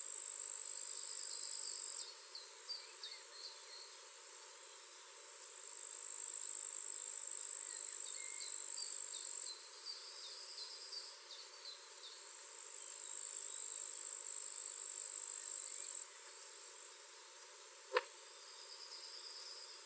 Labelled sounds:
Common Chiffchaff (Phylloscopus collybita)
- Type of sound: song